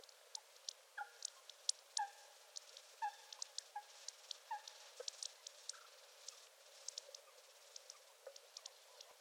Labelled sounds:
Corn Bunting (Emberiza calandra)
- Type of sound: flight call
- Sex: male
- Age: adult
- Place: Arles, Bouches-du-Rhône, Provence-Alpes-Côte d'Azur, France
- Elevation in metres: 0
- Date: 2020-03-12 14:30